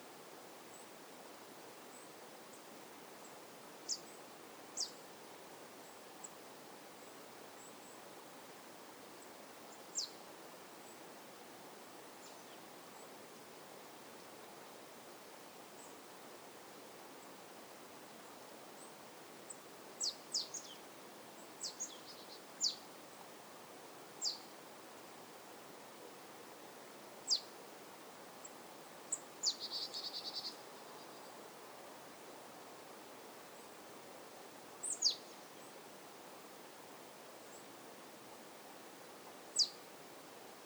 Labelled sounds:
Marsh Tit (Poecile palustris)
- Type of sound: call